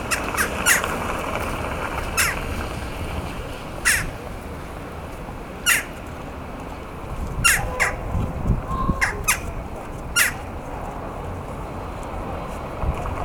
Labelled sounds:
Western Jackdaw (Coloeus monedula)
- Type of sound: song